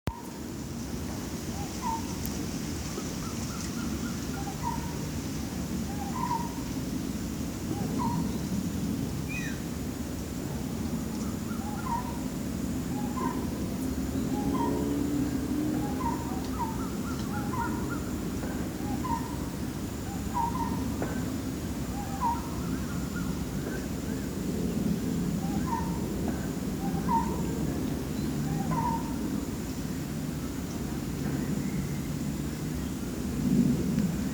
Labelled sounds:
Lineated Barbet (Psilopogon lineatus)
- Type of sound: call
- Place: Tambon Sai Ma, Amphoe Mueang Nonthaburi, Chang Wat Nonthaburi, Thailand
- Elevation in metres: 10
- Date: 2017-12-16 17:00